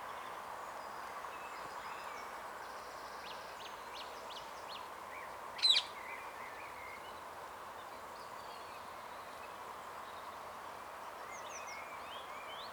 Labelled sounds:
Rose-ringed Parakeet (Psittacula krameri)